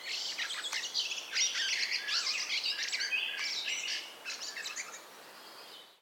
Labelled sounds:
Fieldfare (Turdus pilaris)
- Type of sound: song
- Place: Mścichy, Gmina Radziłów, grajewski, podlaskie, Poland
- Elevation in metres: 100
- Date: 2022-06-05 19:55
- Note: marshland, before landing on a tree